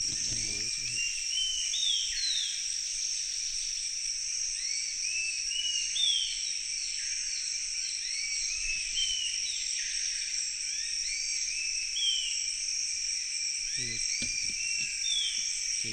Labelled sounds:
Olivaceous Woodcreeper (Sittasomus griseicapillus)
- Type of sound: song
- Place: Manicoré, Amazonas, Brazil
- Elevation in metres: 60
- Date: 2014-08-06 09:00
- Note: I ask for help in identifying this species. Thanks